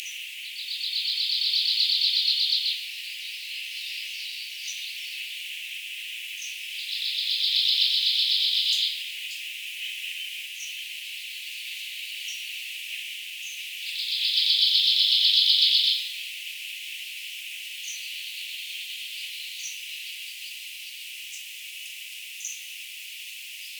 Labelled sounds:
Arctic Warbler (Phylloscopus borealis)
- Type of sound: song
- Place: Baikal Ringing Station, Tankhoy, Irkutsk, Russian Federation
- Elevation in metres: 440
- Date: 2018-06-06 19:35
- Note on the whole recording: Volume increase and aggressive high pass using Audacity